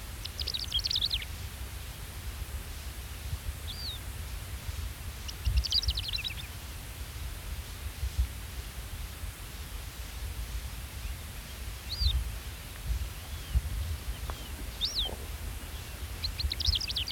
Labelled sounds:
Greater Short-toed Lark (Calandrella brachydactyla)
- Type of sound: song